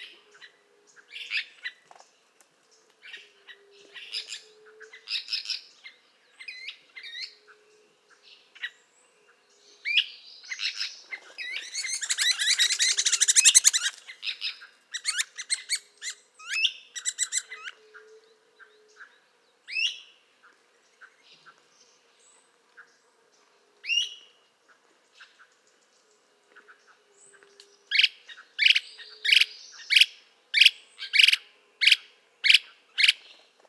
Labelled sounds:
Nutting's Flycatcher (Myiarchus nuttingi)
- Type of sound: call